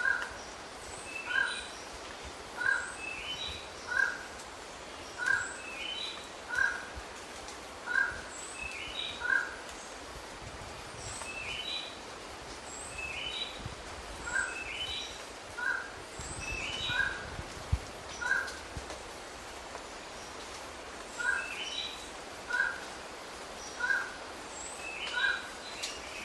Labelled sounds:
Highland Tinamou (Nothocercus bonapartei)
- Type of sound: song